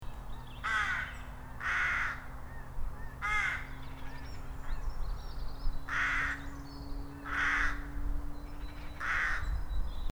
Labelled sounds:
Rook (Corvus frugilegus)
- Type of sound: call
- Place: Great Britain (near Manton), Rutland, England, United Kingdom
- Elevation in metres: 90
- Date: 2020-03-06 09:30
- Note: Calls from birds at small colony